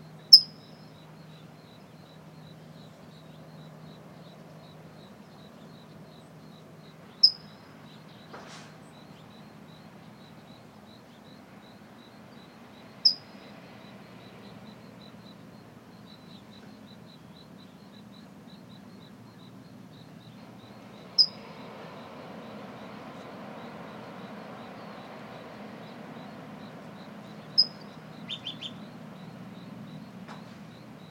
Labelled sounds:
California Towhee (Melozone crissalis)
- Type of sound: call